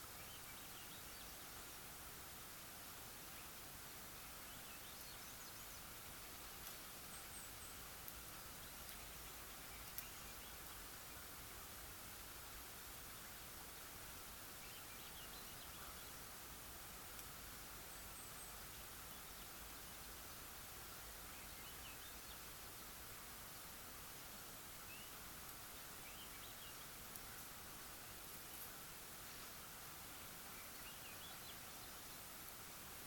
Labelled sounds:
Swainson's Thrush (Catharus ustulatus)
- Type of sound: call, song
- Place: Oasis, Mono County, California, United States
- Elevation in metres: 1600
- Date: 2021-06-01 08:00